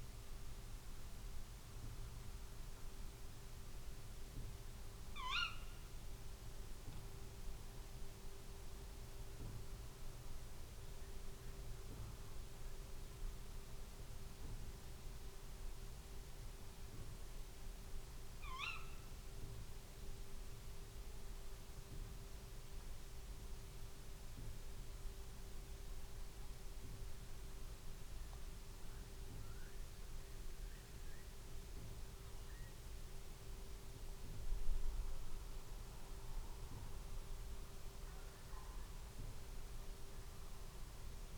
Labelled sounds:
Tawny Owl (Strix aluco)
- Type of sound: call